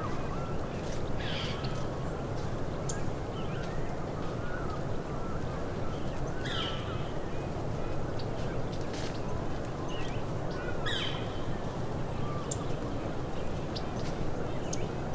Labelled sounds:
Townsend's Warbler (Setophaga townsendi)
- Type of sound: call